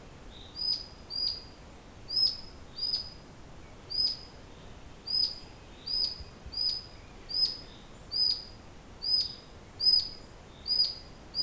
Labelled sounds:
Collared Flycatcher (Ficedula albicollis)
- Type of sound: song